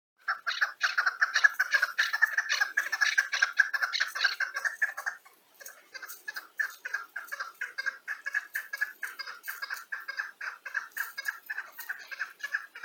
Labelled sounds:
Chukar Partridge (Alectoris chukar)
- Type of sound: duet, flight call, song
- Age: adult
- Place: 千灵山, Beijing, China
- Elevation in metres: 150
- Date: 2022-02-01 12:50
- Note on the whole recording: a flock of a dozen foraging on the ground by the foot of the stone cliff, calling after playback with the answers from far off.The last few loud calls were made when the flock took off from the ground